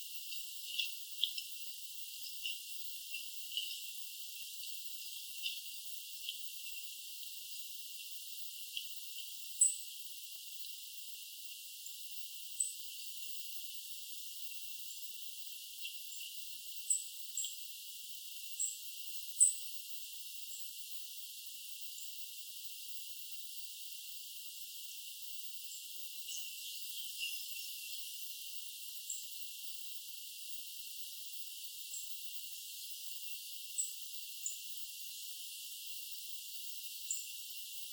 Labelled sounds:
Song Thrush (Turdus philomelos)
- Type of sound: call